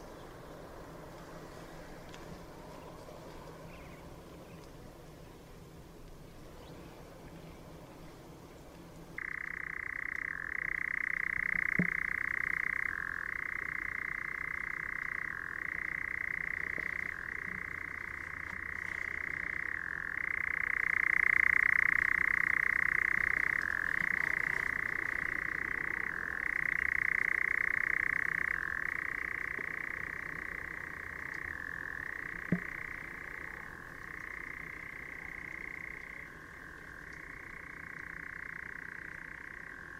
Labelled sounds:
European Nightjar (Caprimulgus europaeus)
- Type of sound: song